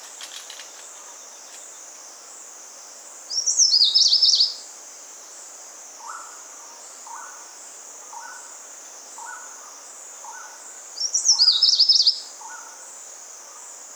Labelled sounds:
Kloss's Leaf Warbler (Phylloscopus ogilviegranti)
- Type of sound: song